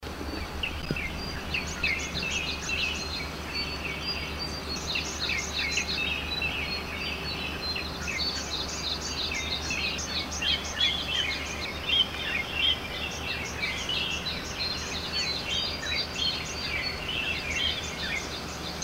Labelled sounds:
Light-vented Bulbul (Pycnonotus sinensis)
- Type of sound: call
- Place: Titop Island, Cat Hai District, Hai Phong, Vietnam
- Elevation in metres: 10
- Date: 2013-04-28 06:00